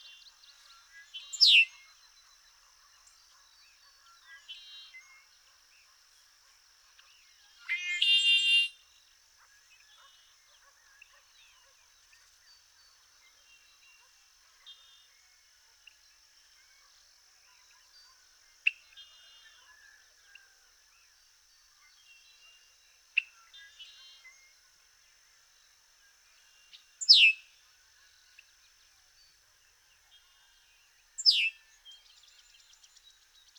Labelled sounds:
Red-winged Blackbird (Agelaius phoeniceus)